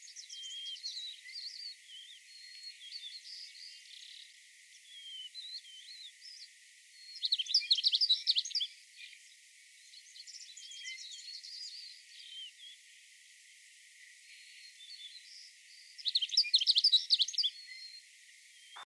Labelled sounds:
Bell's Sparrow (Artemisiospiza belli)